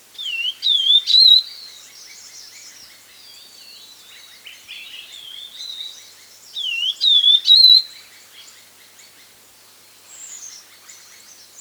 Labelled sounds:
Bar-throated Minla (Actinodura strigula)
- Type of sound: song